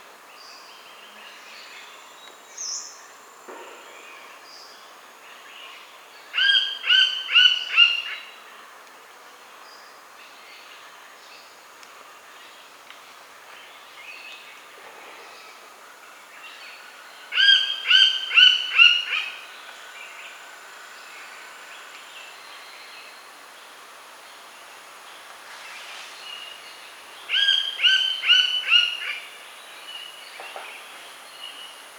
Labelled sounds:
Bay Woodpecker (Blythipicus pyrrhotis)